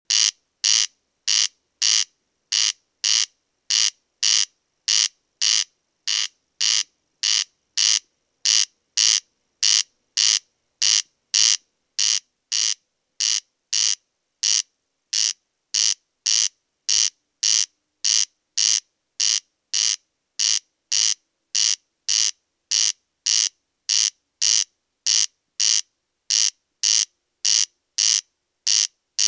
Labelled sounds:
Corn Crake (Crex crex)
- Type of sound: Song
- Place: Kråks skjutfält, Karlsborg, Västergötland, Sweden
- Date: 2012-06-07 00:33